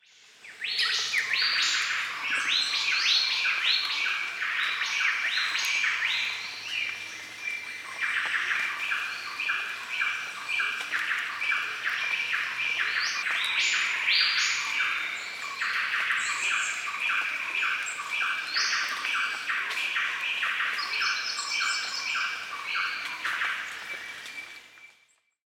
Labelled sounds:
Chowchilla (Orthonyx spaldingii)
- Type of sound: song
- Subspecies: spaldingii
- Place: Crater Lakes National Park (near Lake Barrine), Queensland, Australia
- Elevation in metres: 750
- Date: 2013-11-06 09:30